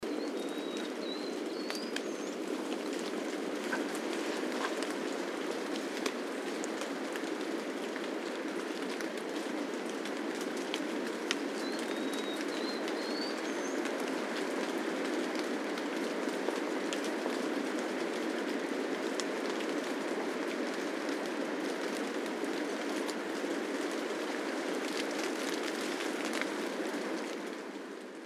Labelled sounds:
Buff-breasted Mountain Tanager (Dubusia taeniata)
- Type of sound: song
- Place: Bosque Paja Blanca, Chota, Cajamarca, Peru
- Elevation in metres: 2900
- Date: 2008-08-08 08:12